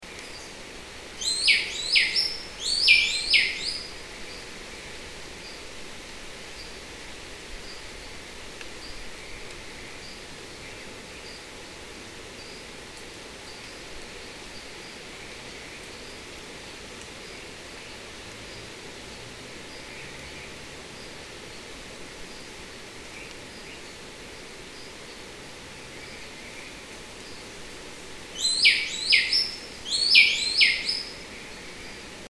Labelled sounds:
Cinnamon-vented Piha (Lipaugus lanioides)
- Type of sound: song
- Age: adult
- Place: RPPN Serra Bonita, Brazil
- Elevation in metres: 850
- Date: 2020-08-02 13:00